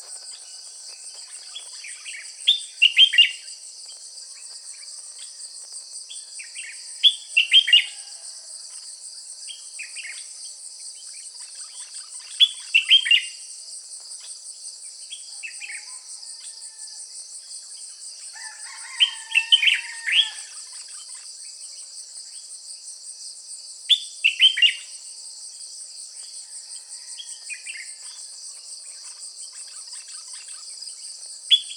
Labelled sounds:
Common Bulbul (Pycnonotus barbatus)
- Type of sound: song
- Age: adult
- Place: Varela, São Domingos, Cacheu, Guinea-Bissau
- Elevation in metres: 20
- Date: 2023-06-19 06:30